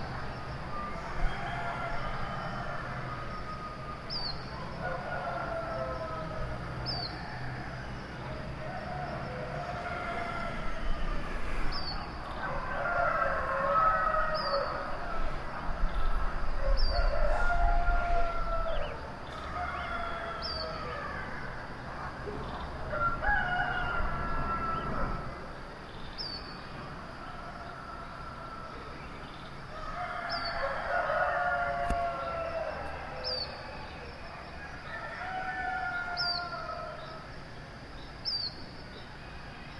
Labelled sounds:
Black Phoebe (Sayornis nigricans)
- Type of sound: dawn song